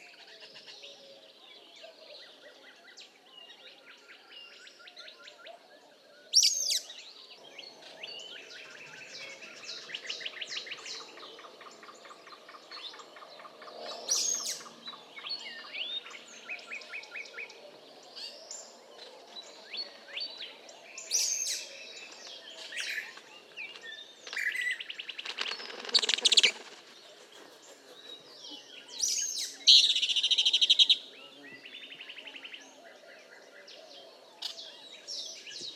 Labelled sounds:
Sulphur-bellied Flycatcher (Myiodynastes luteiventris)